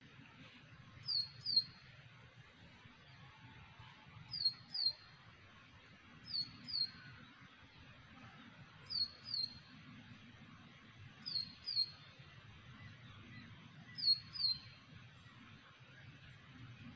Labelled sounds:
Collared Sunbird (Hedydipna collaris)
- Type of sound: call
- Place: Mandegee farm, oloitoktok, Kenya
- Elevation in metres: 1500
- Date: 2021-02-10 16:33
- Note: birds in riverine woodlands